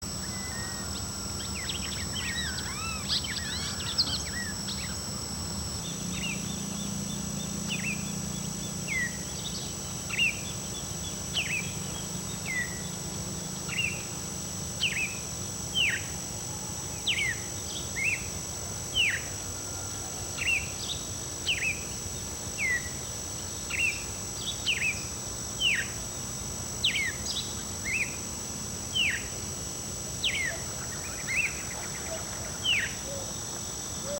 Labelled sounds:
Red-crested Cardinal (Paroaria coronata)
- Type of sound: duet, song
- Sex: male
- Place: near Arroio Santa Bárbara - Pelotas, Rio Grande do Sul, Brazil
- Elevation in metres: 25
- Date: 2008-03-21 08:15